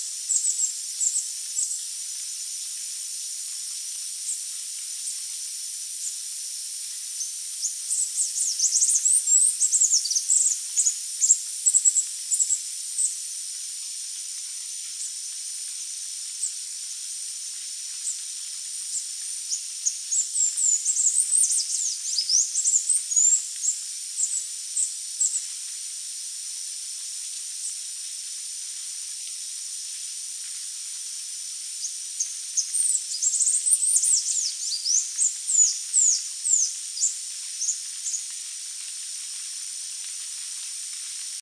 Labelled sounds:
Purple-throated Sunbird (Leptocoma sperata)